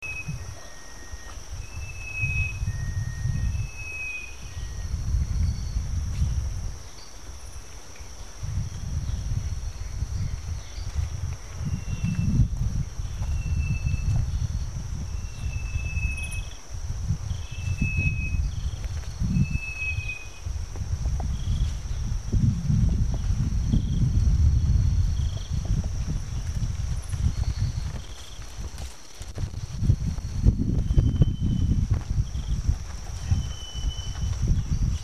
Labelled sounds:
Bougainville Monarch (Monarcha erythrostictus)
- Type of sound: song
- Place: Panguna, Bougainville Island, Solomon Islands, Papua New Guinea
- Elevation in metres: 800
- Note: 700-900 m elevation